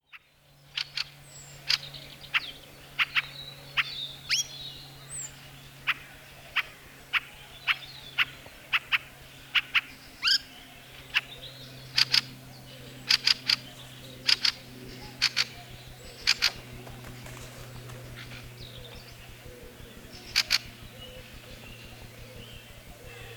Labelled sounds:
Fieldfare (Turdus pilaris)
- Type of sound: call, flight song
- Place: Haeska, Matsalu National Park, Estonia
- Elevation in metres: 10
- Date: 2017-04-07 06:05